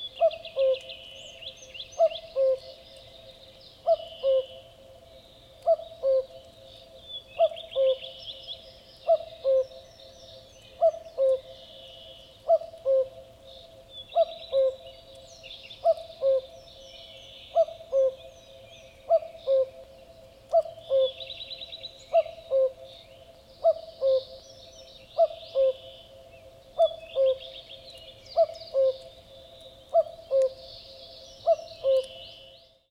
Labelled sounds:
Common Cuckoo (Cuculus canorus)
- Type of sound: song